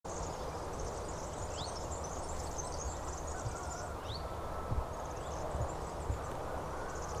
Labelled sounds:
Common Chiffchaff (Phylloscopus collybita)
- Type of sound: call
- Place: benacazón, sevilla, andalucía, Spain
- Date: 2015-01-20
- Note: Forest near a river with hornamental and natural vegetation. Un bosque cerca del río con vegetación antural y hornamental